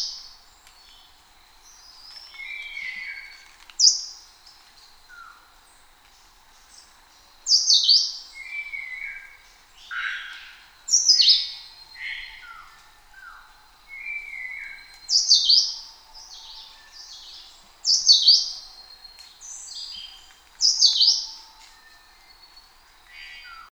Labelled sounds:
Lesser Greenlet (Pachysylvia decurtata)
- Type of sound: song